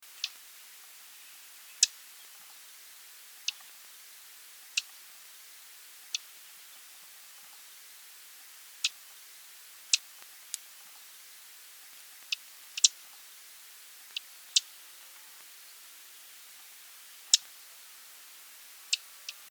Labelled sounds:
Dusky Warbler (Phylloscopus fuscatus)
- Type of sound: call
- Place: Baga Bogt, Baruunbayan-Ulaan, Övörkhangai, Mongolia
- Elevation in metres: 2350
- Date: 2017-05-27 06:00